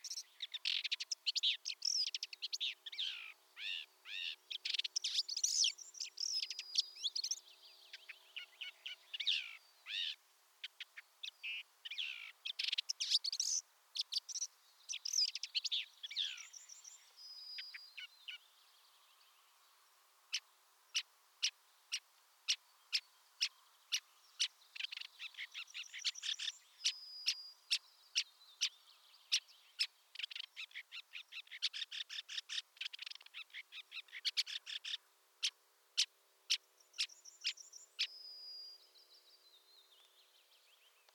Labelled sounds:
Marsh Warbler (Acrocephalus palustris)
- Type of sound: song